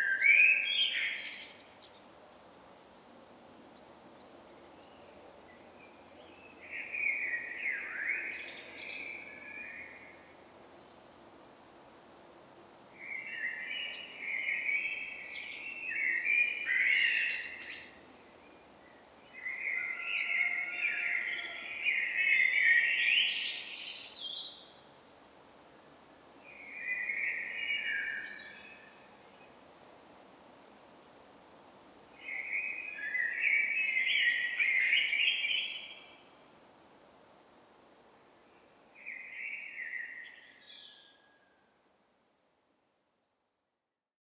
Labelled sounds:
Common Blackbird (Turdus merula)